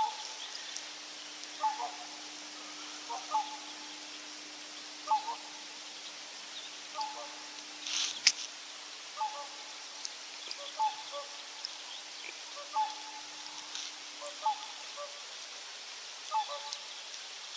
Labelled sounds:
Whooper Swan (Cygnus cygnus)